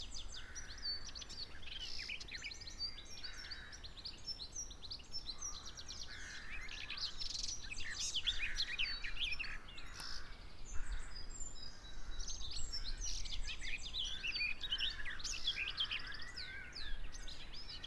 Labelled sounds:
Garden Warbler (Sylvia borin)
- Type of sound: song